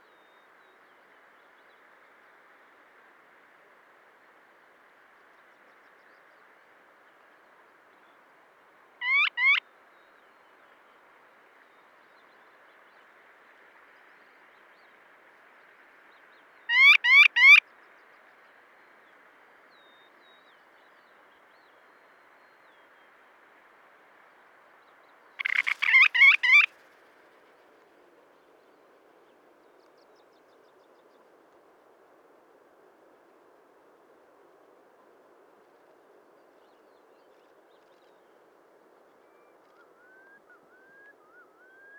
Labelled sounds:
Surfbird (Calidris virgata)
- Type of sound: call